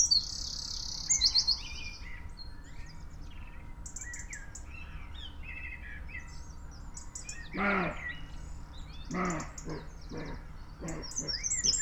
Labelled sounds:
Eurasian Wren (Troglodytes troglodytes)
- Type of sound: song